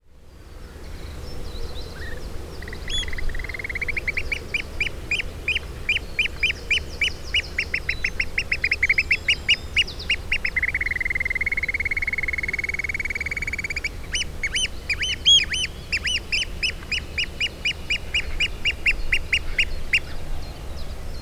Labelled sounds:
Eurasian Oystercatcher (Haematopus ostralegus)
- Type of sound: alarm call, call, flight call
- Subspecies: ostralegus
- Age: adult
- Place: Great Britain (near Bawsey), Norfolk, England, United Kingdom
- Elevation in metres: 10
- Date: 2020-06-25 07:30